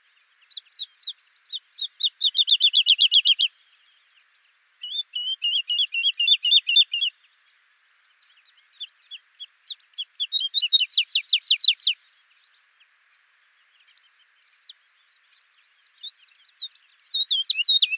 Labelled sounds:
Woodlark (Lullula arborea)
- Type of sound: song